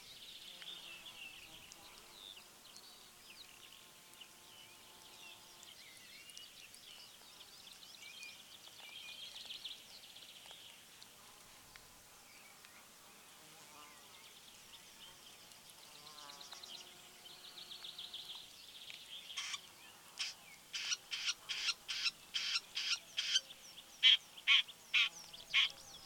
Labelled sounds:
Red-backed Shrike (Lanius collurio)